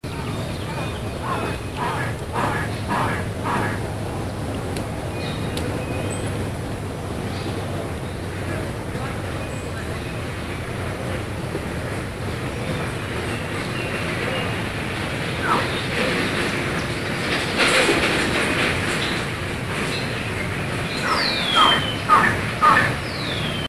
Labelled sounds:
Elegant Trogon (Trogon elegans)
- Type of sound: call
- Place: Ecoparque El Espino Santa Tecla, La Libertad, El Salvador
- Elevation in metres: 1100
- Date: 2015-03-25 12:00